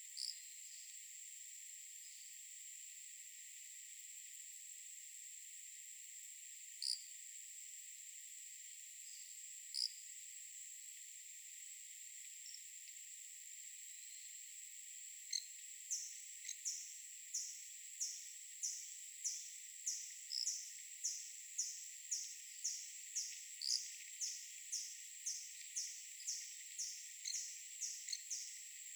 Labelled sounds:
Black-capped Pygmy Tyrant (Myiornis atricapillus)